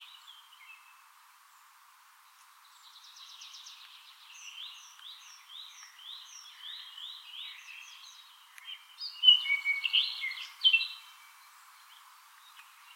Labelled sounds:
Eurasian Blackcap (Sylvia atricapilla)
- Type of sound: song
- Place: Siebentischwald, Augsburg, Bavarian Swabia, Bavaria, Germany
- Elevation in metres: 500
- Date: 2014-06-02 14:00